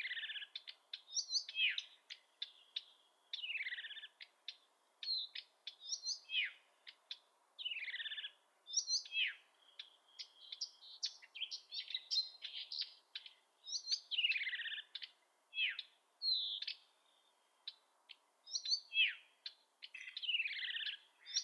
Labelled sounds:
Blyth's Reed Warbler (Acrocephalus dumetorum)
- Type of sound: song